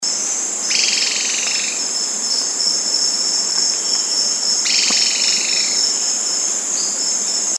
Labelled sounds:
Banded Antbird (Dichrozona cincta)
- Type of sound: call
- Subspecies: stellata
- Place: Shiripuno Amazon Lodge, Huaorani reserve, border of Orellana and Pastaza, Ecuador
- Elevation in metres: 220
- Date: 2007-05-11 12:46